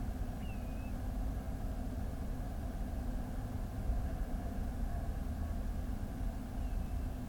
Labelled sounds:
Common Ringed Plover (Charadrius hiaticula)
- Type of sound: nocturnal flight call
- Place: Great Britain (near Allesley), West Midlands, England, United Kingdom
- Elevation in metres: 100
- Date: 2021-04-03 01:15
- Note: Recording was made from my garden in a semi-rural/suburban area on the outskirts of Coventry UK. The area borders farmland and is well wooded. Date 03/04/21, time 01:15. Weather conditions, 3ºC, wind direction:NNE wind speed:3 mph, good visibility. No modification to recording